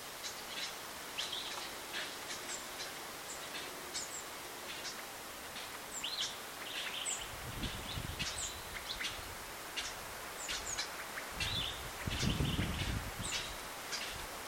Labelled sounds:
African Finfoot (Podica senegalensis)
- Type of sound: call